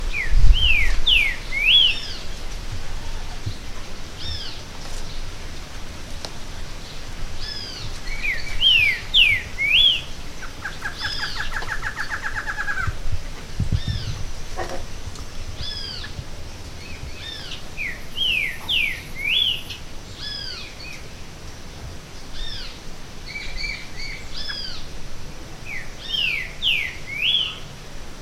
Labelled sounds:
Streaked Saltator (Saltator striatipectus)
- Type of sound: song
- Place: Girardota, Antioquia, Colombia
- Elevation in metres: 1500
- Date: 2020-04-20 15:30
- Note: posado sobre árbol frondoso, no se pudo ver